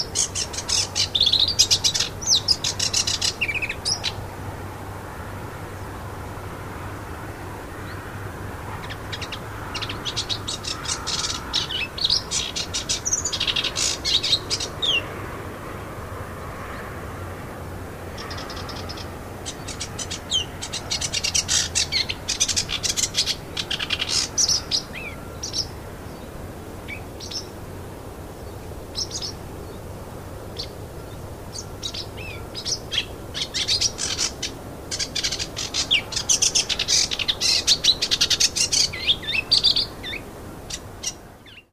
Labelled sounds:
Sedge Warbler (Acrocephalus schoenobaenus)
- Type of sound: song